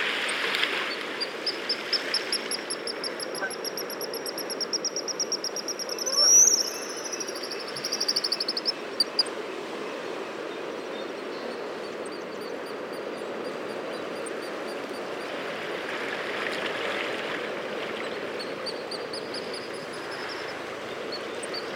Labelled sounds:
Pigeon Guillemot (Cepphus columba)